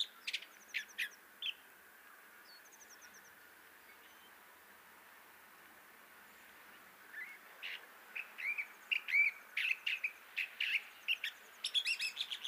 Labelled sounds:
California Thrasher (Toxostoma redivivum)
- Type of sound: song